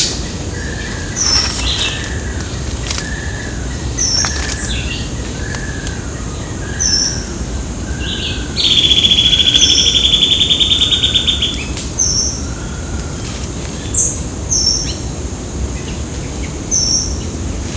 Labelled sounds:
Ceara Woodcreeper (Xiphorhynchus atlanticus)
- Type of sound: song
- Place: RVS Mata do Buraquinho, João Pessoa, Paraíba, Brazil
- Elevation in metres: 20
- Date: 2017-04-09 06:42
- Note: In the forest, medium stratum